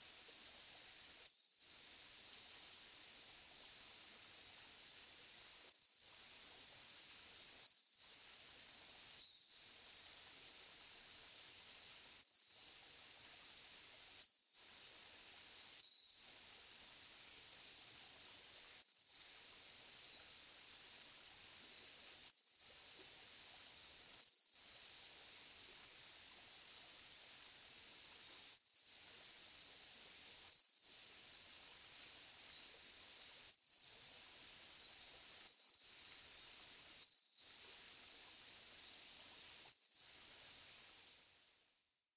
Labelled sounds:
Pygmy Cupwing (Pnoepyga pusilla)
- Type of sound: song